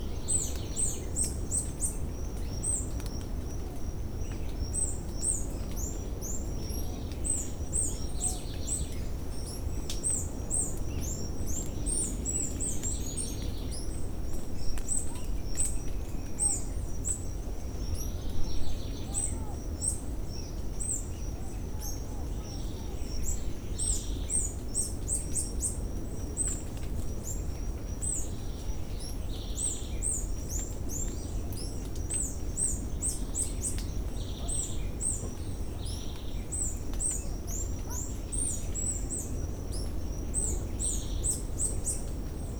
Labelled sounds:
Reddish Hermit (Phaethornis ruber)
- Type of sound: song
- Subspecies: ruber
- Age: adult
- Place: Morro das Andorinhas, Niterói, Rio de Janeiro, Brazil
- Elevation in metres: 120
- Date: 2020-02-04 07:00